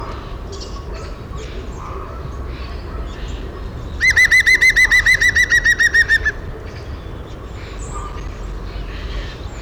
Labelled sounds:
Iberian Green Woodpecker (Picus sharpei)
- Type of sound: song
- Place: Oviedo, Asturias, Principado de Asturias, Spain
- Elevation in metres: 180
- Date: 2021-01-23 18:00